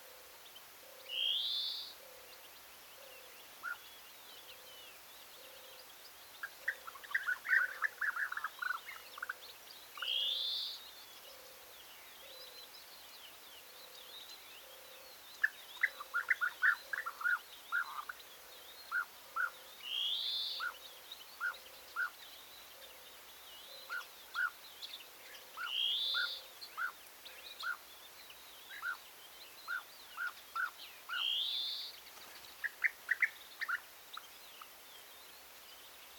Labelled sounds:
European Bee-eater (Merops apiaster)